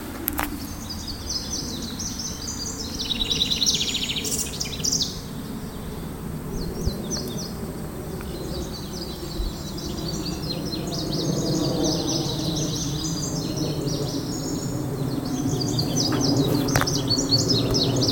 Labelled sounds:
House Wren (Troglodytes aedon)
- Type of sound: song
- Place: Midewin National Tallgrass Prairie-Explosives Rd., Will County, Illinois, United States
- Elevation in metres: 190
- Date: 2015-07-26 15:30